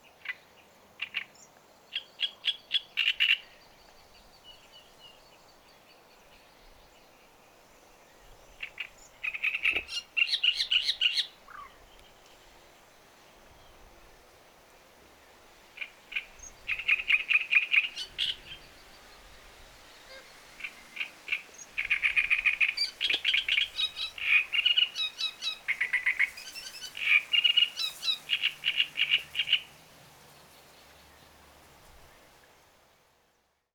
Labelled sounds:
Great Reed Warbler (Acrocephalus arundinaceus)
- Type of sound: song